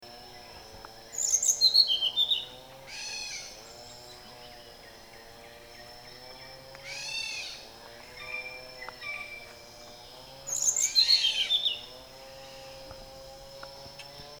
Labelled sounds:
Indochinese Blue Flycatcher (Cyornis sumatrensis)
- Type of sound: song
- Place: Sangkrous Preychheu Community Forest, Cambodia
- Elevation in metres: 60
- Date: 2010-11-12 06:00